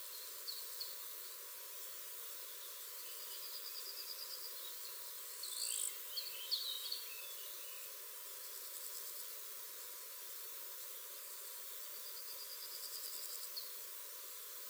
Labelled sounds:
Common Chiffchaff (Phylloscopus collybita)
- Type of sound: song